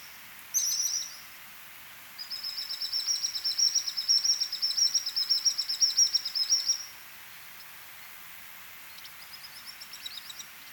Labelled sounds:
Common Sandpiper (Actitis hypoleucos)
- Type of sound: call, flight call
- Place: Zagreb, Grad Zagreb, Croatia
- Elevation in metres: 110
- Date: 2023-07-16 09:15